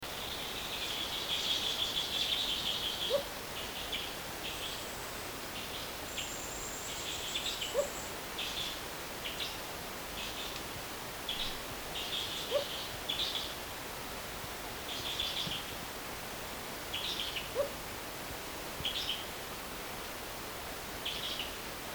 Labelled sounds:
Pitta-like Ground Roller (Atelornis pittoides)
- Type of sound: song
- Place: Ranomafana National Park, Madagascar
- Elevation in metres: 950
- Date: 1993-10-19
- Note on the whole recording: Previously published on AVoCet as AV10319. Certainty: 100%. ID determined by: seen well singing. Response to playback. GPS: Google Earth